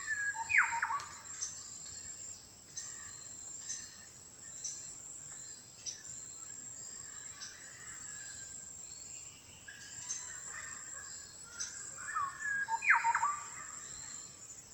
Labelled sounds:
Black-bellied Wren (Pheugopedius fasciatoventris)